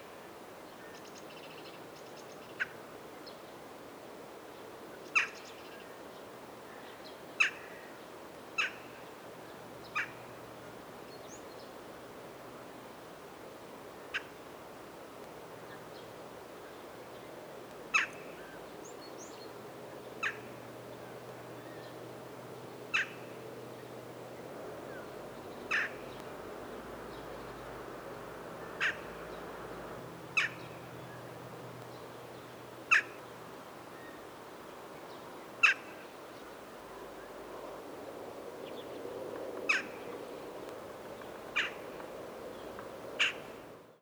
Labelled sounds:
Western Jackdaw (Coloeus monedula)
- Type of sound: call